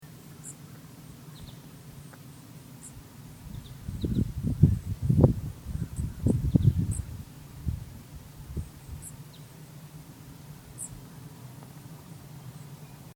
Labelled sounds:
Southern Emu-wren (Stipiturus malachurus)
- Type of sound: call
- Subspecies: malachurus
- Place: Budderoo National Park--Budderoo Fire Trail, Australia
- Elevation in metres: 650
- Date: 2012-01-02 19:21
- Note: Very soft, high-pitched, short calls